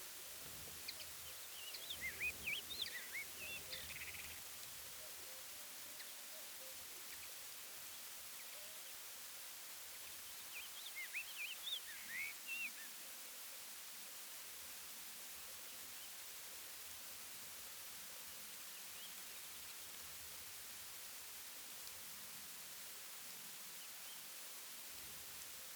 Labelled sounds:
Common Rock Thrush (Monticola saxatilis)